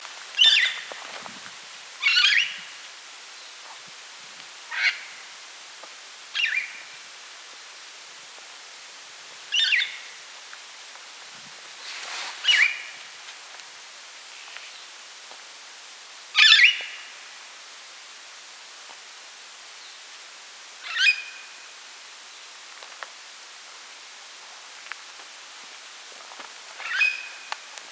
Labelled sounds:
Lilac-crowned Amazon (Amazona finschi)
- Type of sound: call
- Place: Rancho Santa Barbara, Sonora, Mexico
- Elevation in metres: 1300
- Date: 2016-12-16 17:15